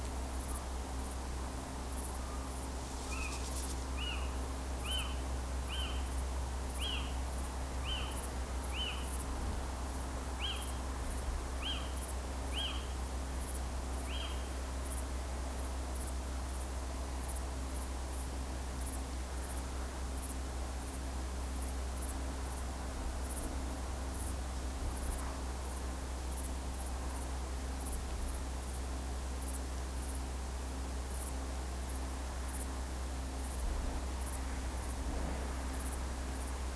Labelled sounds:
Little Owl (Athene noctua)
- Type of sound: call
- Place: Aichtal nocmig, Stuttgart, Baden-Württemberg, Germany
- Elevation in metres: 380
- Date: 2023-08-04 0:00